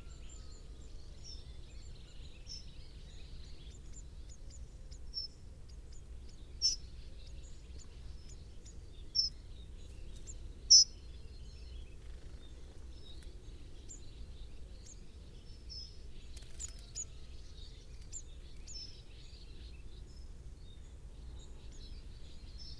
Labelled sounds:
Dunnock (Prunella modularis)
- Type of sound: call